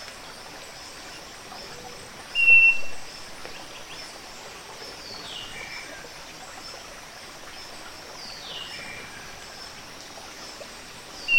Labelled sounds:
Southern Nightingale-Wren (Microcerculus marginatus)
- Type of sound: song